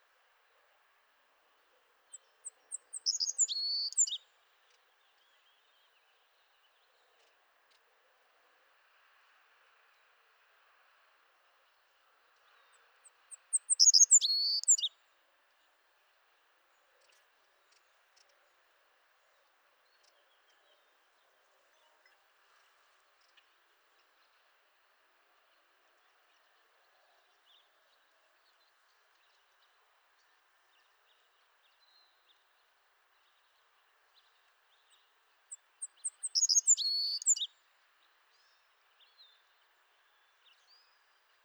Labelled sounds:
Savannah Sparrow (Passerculus sandwichensis)
- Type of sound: song